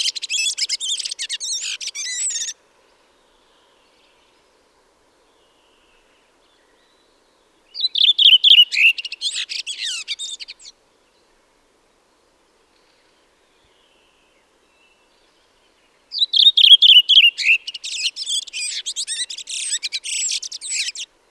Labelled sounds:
Redwing (Turdus iliacus)